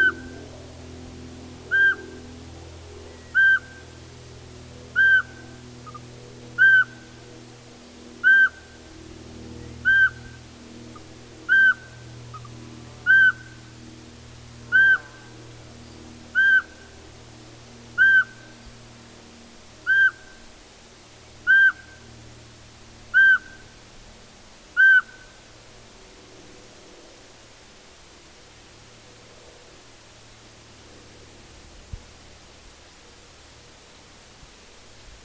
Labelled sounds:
Eurasian Pygmy Owl (Glaucidium passerinum)
- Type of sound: song